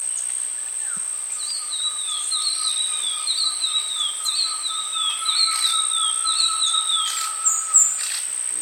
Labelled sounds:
Tropical Gnatcatcher (Polioptila plumbea)
- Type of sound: song
- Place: Montsinéry-Tonnegrande, Rivière des Cascades, French Guiana
- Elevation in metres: 10
- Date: 2019-03-05 09:00